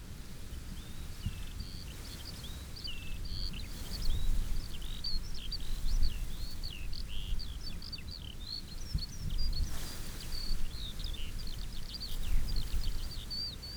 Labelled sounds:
Eurasian Skylark (Alauda arvensis)
- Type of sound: song
- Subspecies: arvensis
- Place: Ryedale District (near West Lutton), North Yorkshire, England, United Kingdom
- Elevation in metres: 120
- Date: 2023-06-10 05:42